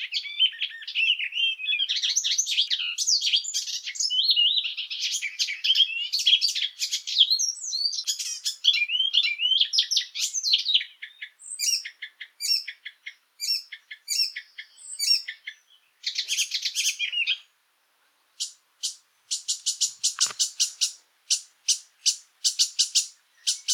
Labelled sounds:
Icterine Warbler (Hippolais icterina)
- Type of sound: song